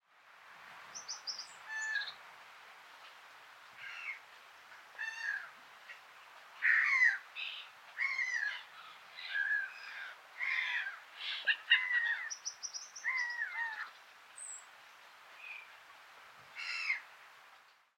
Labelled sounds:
Black-headed Gull (Chroicocephalus ridibundus)
- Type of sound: call
- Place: Capodimonte, Province of Viterbo, Lazio, Italy
- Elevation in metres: 300
- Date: 2023-09-09 09:30